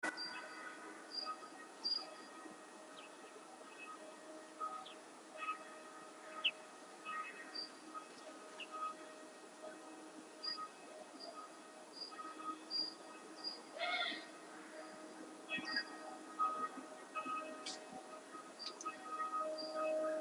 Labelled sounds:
Short-toed Treecreeper (Certhia brachydactyla)
- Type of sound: call
- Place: Augsburg, Vogelmauer 13, Germany
- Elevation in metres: 480
- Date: 2018-01-01 09:00
- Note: at my balcony -....birds in gardens of neighbors ... city habitat - sound was trapped for 2 1/2 hours -- [NO!! BIRD SEEN!] -{new years day!}